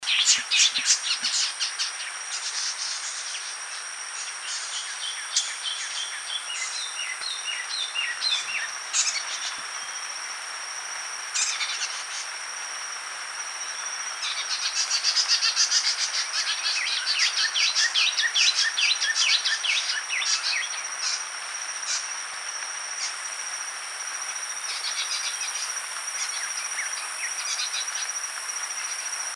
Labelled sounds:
Brown Tit-Babbler (Macronus striaticeps)
- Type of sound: call
- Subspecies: mindanensis
- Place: Near waterfall trail, Samar National Park, Eastern Visayas, Philippines
- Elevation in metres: 190
- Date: 2020-02-18 10:03